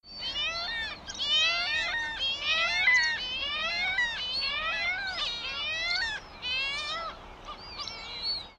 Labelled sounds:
Parasitic Jaeger (Stercorarius parasiticus)
- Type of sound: flight call
- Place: Lövöbådan, Västerbottens län, Sweden
- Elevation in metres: 0
- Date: 2019-07-25 20:00